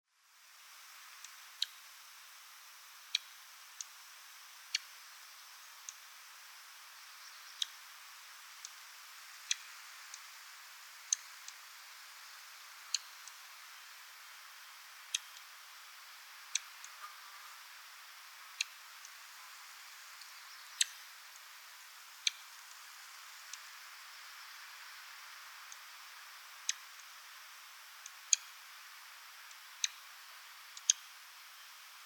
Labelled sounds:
Dark-eyed Junco (Junco hyemalis)
- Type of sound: alarm call, call
- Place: Parc national des Grands-Jardins, Charlevoix, Québec, Canada
- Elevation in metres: 700
- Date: 2014-07-13 09:17